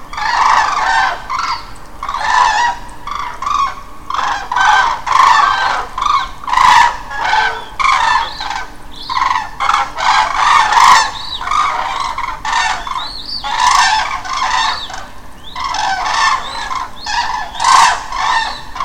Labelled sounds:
Common Crane (Grus grus)